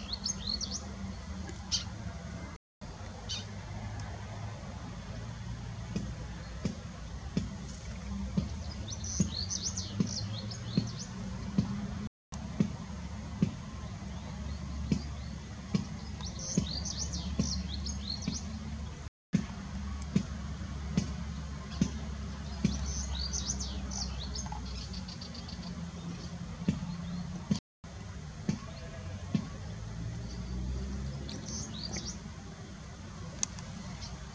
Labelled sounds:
House Bunting (Emberiza sahari)
- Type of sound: song
- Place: Djanet, Wilaya d'Illizi, Algeria
- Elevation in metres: 1000
- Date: 2018-12-08 09:01